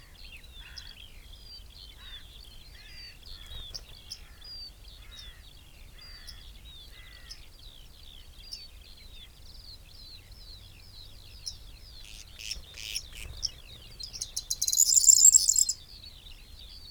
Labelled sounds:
Corn Bunting (Emberiza calandra)
- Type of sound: call, song
- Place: Ryedale District (near Helperthorpe), North Yorkshire, England, United Kingdom
- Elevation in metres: 110
- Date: 2018-07-06 04:33